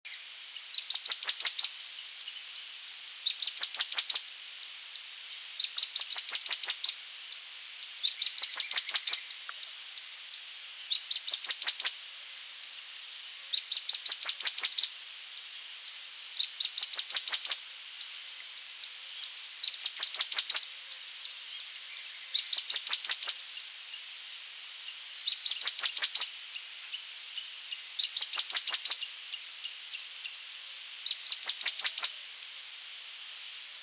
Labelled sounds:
Streaked Xenops (Xenops rutilans)
- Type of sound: song
- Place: P.E. Mata dos Godoy (Faz. do Carmelino), Londrina, PR, Brazil
- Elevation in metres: 510
- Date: 2008-04-09